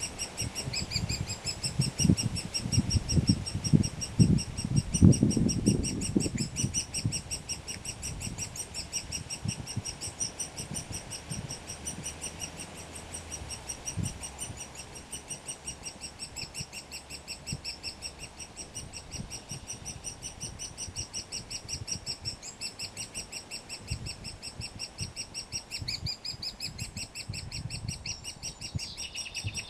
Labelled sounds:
Great Spotted Woodpecker (Dendrocopos major)